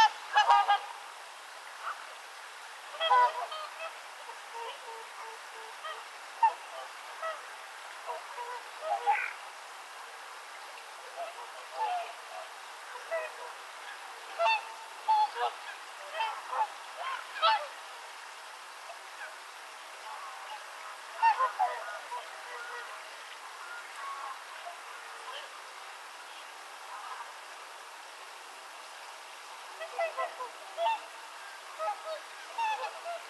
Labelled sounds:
Whooper Swan (Cygnus cygnus)